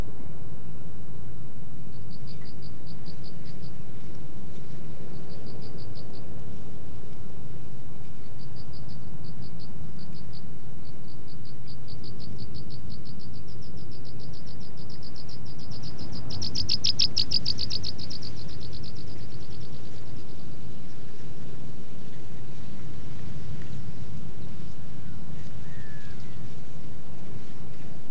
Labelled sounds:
Meadow Pipit (Anthus pratensis)
- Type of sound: call
- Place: Carne, Wexford, County Wexford, Ireland
- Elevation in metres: 0
- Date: 2022-06-27 07:30